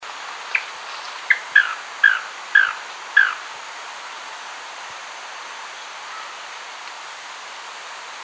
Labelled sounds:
Slaty-headed Tody-Flycatcher (Poecilotriccus sylvia)
- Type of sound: song
- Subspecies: sylvia
- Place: Karanambu Ranch, Guyana
- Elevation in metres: 100
- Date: 2006-11-25 09:36